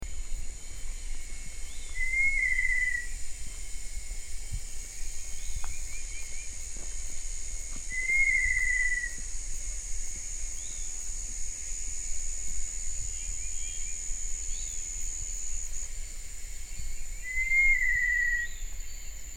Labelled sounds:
Little Tinamou (Crypturellus soui)
- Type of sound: song?
- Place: El canon del Rio Claro, Antioquia, Colombia
- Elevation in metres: 600
- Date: 2008-02-05 11:10
- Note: 95%, bird not seen